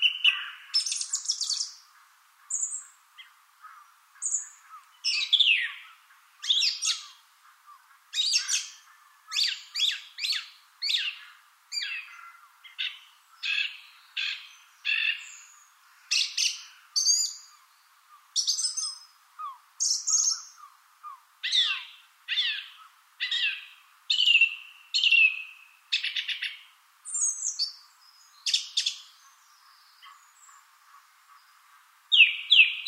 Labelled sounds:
Song Thrush (Turdus philomelos)
- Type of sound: song